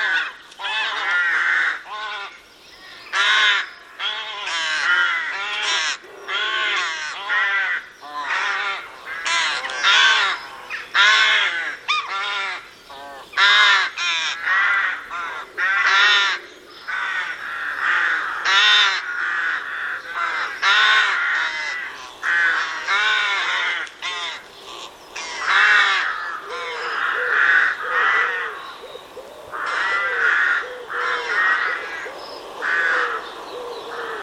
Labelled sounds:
Rook (Corvus frugilegus)
- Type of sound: call